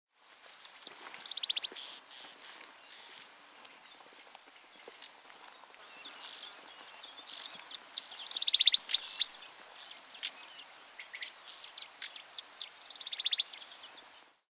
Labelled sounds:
Wailing Cisticola (Cisticola lais)
- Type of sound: song
- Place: Plains around Chelinda, Nyika NP, Malawi
- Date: 2017-12-11 16:45